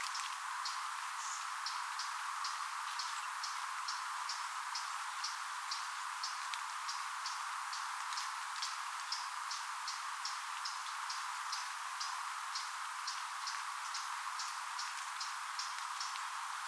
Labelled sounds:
Eurasian Blackcap (Sylvia atricapilla)
- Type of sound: alarm call